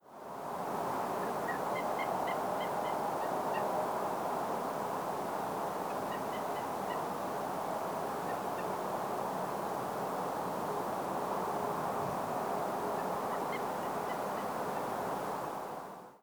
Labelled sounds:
Eurasian Coot (Fulica atra)
- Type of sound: nocturnal flight call
- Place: Monument A Georges Brugmann (near Jette), Bruxelles, Belgium
- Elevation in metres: 40
- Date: 2020-04-03 00:15